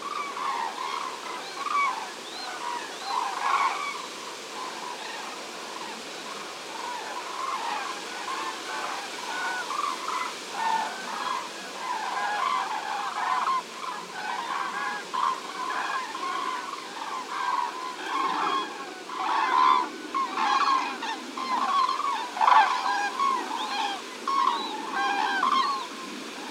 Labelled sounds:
Common Crane (Grus grus)
- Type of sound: call